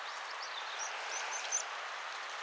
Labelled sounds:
Meadow Pipit (Anthus pratensis)
- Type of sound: flight call
- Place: Lège-Cap-Ferret, Gironde, Nouvelle-Aquitaine, France
- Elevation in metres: 10
- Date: 2019-10-23 09:00